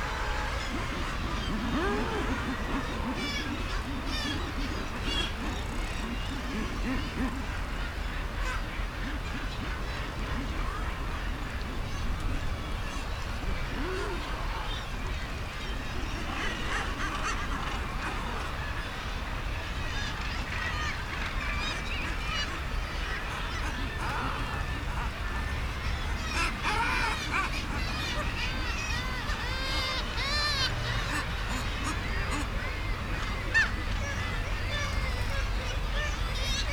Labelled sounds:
Common Murre (Uria aalge)
- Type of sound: call